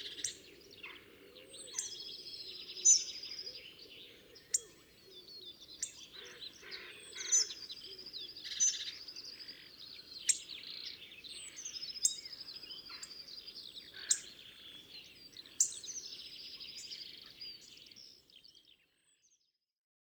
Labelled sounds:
Hawfinch (Coccothraustes coccothraustes)